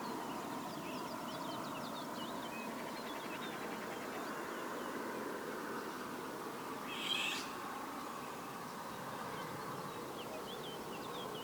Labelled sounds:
Eurasian Golden Oriole (Oriolus oriolus)